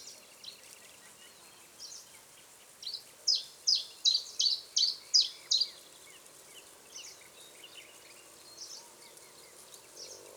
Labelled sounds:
Common Chiffchaff (Phylloscopus collybita)
- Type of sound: song